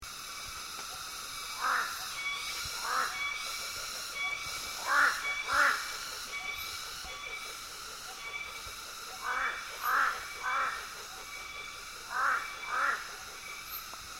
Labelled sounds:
Large-billed Crow (Corvus macrorhynchos)
- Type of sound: call
- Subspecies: macrorhynchos
- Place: Mindanao; Zamboanga, Pasonanca Watershed Reserve, Cabonegro, Philippines
- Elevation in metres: 650
- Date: 2009-12-09
- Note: Previously published on AVoCet as AV10907. Certainty: 100%. ID determined by: seen poorly. GPS: recordist's estimate